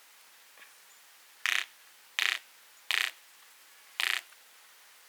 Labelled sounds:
Greater Roadrunner (Geococcyx californianus)
- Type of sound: beak clacking
- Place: Tucson, Pima County, Arizona, United States
- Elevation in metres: 800
- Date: 2017-08-15 17:30
- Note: Desert vegetation includes saguaros, prickly pear, cholla, ocotillo (in full leaf), jojoba bushes, mesquite, palo verde trees. Temperature in the 90's, humid, dry spell in the middle of monsoon season. Bird was sitting on the roof clacking his beak at me